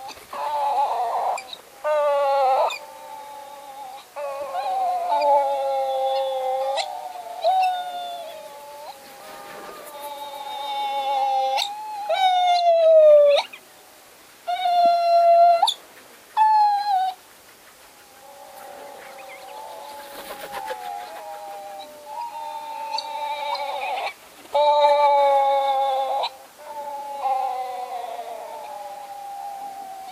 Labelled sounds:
Desertas Petrel (Pterodroma deserta)